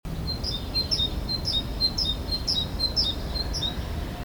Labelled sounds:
Great Tit (Parus major)
- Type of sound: song
- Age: adult
- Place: Lörrach, Freiburg, Baden-Württemberg, Germany
- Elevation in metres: 280
- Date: 2020-09-23 07:54
- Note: good weather conditions Sony PCM-A10